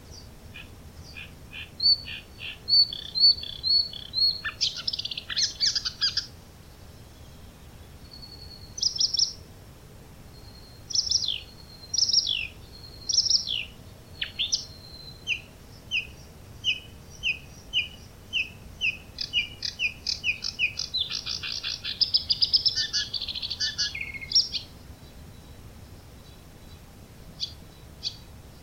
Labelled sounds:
Marsh Warbler (Acrocephalus palustris)
- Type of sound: song